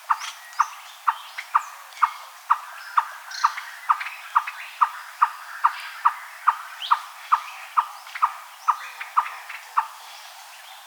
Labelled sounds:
Green Barbet (Stactolaema olivacea)
- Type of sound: call
- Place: Rock wall, Chita Forest, southern Udzungwa Scarp (btw Funo and Suni camps), Tanzania
- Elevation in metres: 900
- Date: 2019-07-09 08:23